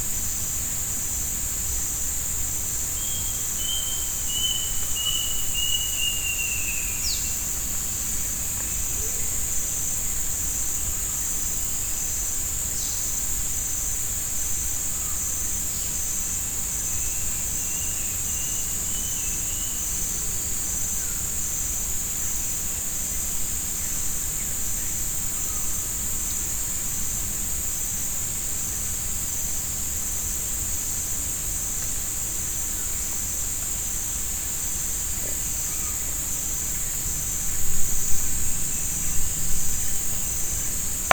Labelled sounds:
Plaintive Cuckoo (Cacomantis merulinus)
- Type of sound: song
- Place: Klias Forest Reserve, Beaufort, Sabah, Malaysia
- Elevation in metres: 20
- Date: 2019-05-10 07:30